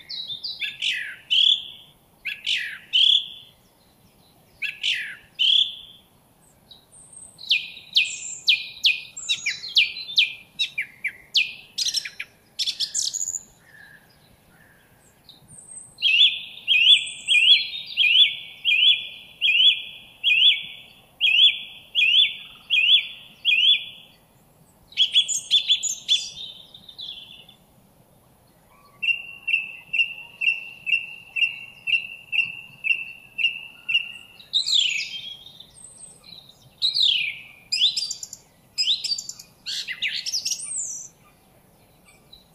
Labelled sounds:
Song Thrush (Turdus philomelos)
- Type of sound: song